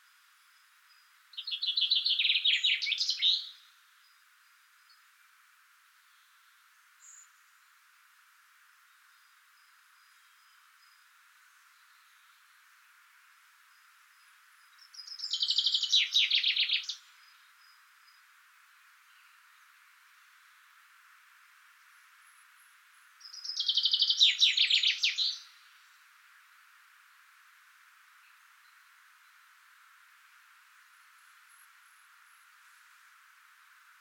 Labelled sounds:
Common Chaffinch (Fringilla coelebs)
- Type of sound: song